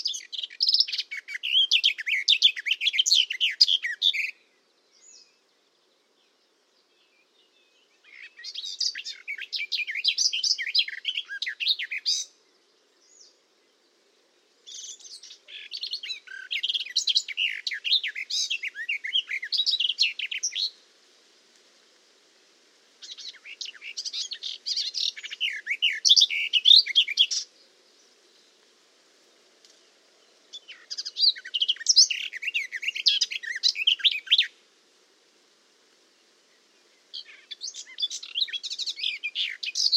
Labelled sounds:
Garden Warbler (Sylvia borin)
- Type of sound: song